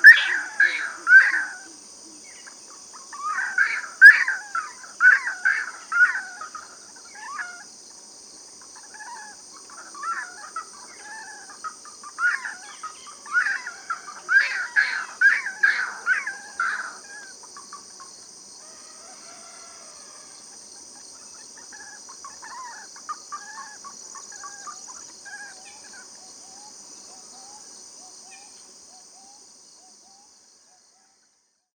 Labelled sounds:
Pale-vented Bush-hen (Amaurornis moluccana)
- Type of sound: call